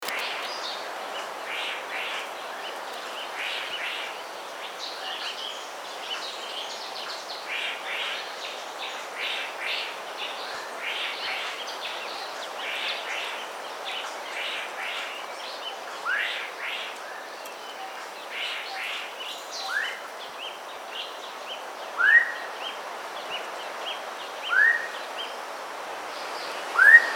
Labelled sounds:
Fülleborn's Boubou (Laniarius fuelleborni)
- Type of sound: call, duet
- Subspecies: fuelleborni
- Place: Malawi, Nyika NP, Acacia stand, Northern Region
- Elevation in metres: 1900
- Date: 2015-11-30 10:39
- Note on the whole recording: Same birds as on XC311912, XC311915, XC311916